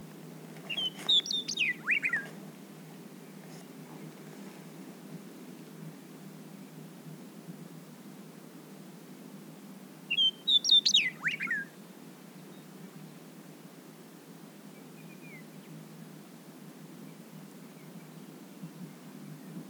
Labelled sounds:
Western Meadowlark (Sturnella neglecta)
- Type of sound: song
- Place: Rabbit Mountain Park, Longmont, Boulder County, Colorado, United States
- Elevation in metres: 1700
- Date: 2013-04-07 07:25